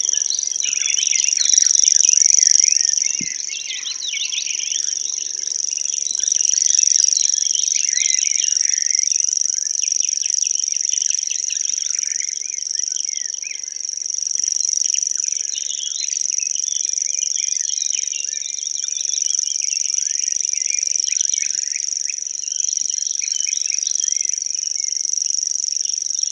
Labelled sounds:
Common Grasshopper Warbler (Locustella naevia)
- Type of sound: song